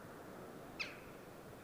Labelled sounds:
Western Jackdaw (Coloeus monedula)
- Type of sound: call
- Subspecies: spermologus
- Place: IJsselstein, IJsselstein, Utrecht, Netherlands
- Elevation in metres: 0
- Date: 2020-05-05 10:15